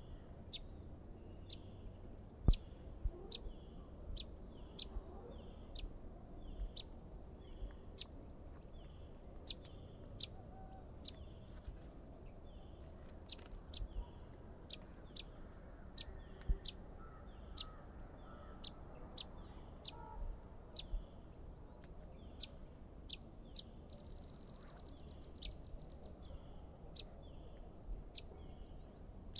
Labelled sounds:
Tickell's Leaf Warbler (Phylloscopus affinis)
- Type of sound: call